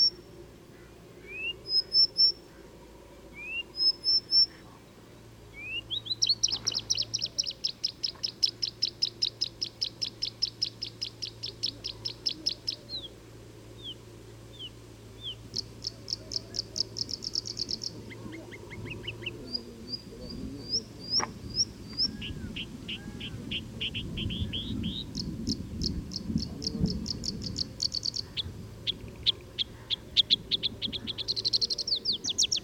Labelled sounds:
Singing Bush Lark (Mirafra cantillans)